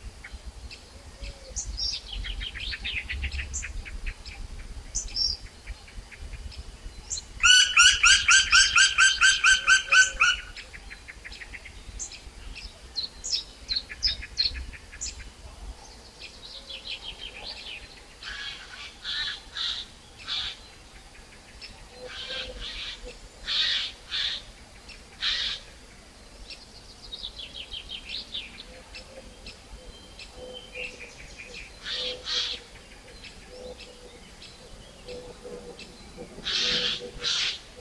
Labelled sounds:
Black Woodpecker (Dryocopus martius)
- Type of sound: song